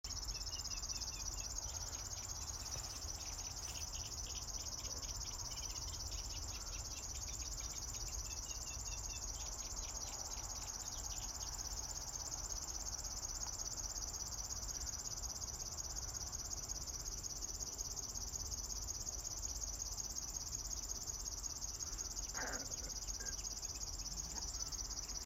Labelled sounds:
River Warbler (Locustella fluviatilis)
- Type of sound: song
- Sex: male
- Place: Örebro, Örebro Municipality, Örebro län, Sweden
- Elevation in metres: 10
- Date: 2021-06-01 22:22